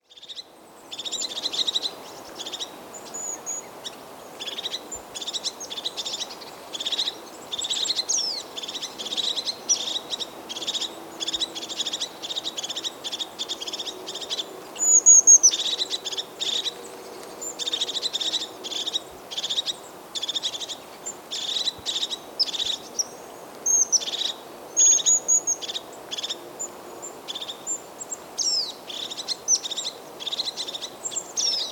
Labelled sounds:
European Crested Tit (Lophophanes cristatus)
- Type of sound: alarm call, call
- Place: Sipoonkorpi, Sipoo, Uusimaa, Finland
- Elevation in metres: 50
- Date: 2020-09-24 11:00
- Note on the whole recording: Three birds alarming